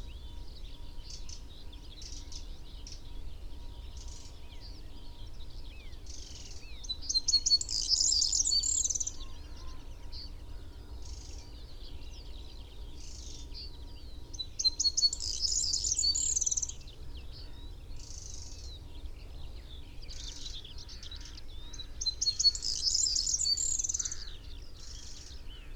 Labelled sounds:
Corn Bunting (Emberiza calandra)
- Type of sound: song